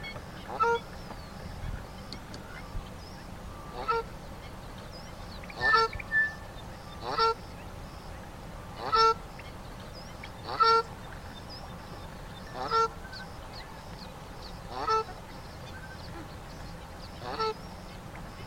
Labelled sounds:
South African Shelduck (Tadorna cana)
- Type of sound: call
- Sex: male
- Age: adult
- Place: Makana Local Municipality, Western District, Eastern Cape, South Africa
- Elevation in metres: 600
- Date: 2020-03-15 07:00
- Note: Male shelduck calling while swimming with his mate on a settling pond in early autumn